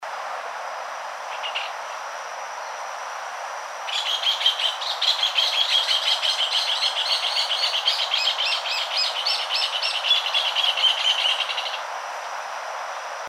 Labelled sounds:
Rufous Hornero (Furnarius rufus)
- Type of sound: duet, song
- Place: Garganta del Diablo trail, PN Iguazu, Missiones, Argentina
- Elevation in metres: 190
- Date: 2011-02-19 07:25